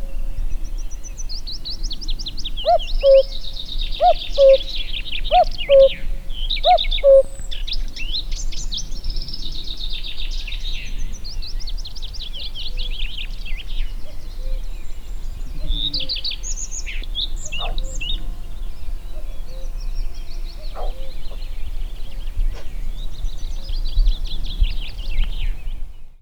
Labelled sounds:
Common Cuckoo (Cuculus canorus)
- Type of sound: song